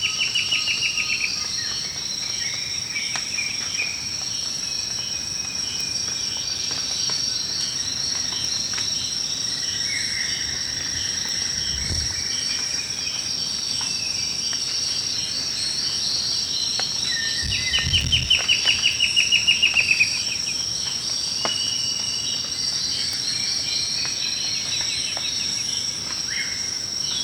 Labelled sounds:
Moustached Antwren (Myrmotherula ignota)
- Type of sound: song